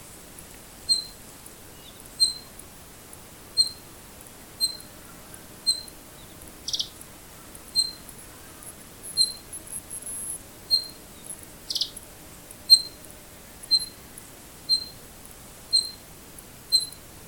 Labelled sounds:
Ultramarine Flycatcher (Ficedula superciliaris)
- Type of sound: call
- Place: San Ju, Doi Lang, Fang, Chiangmai, Thailand
- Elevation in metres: 1700
- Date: 2019-12-22 17:30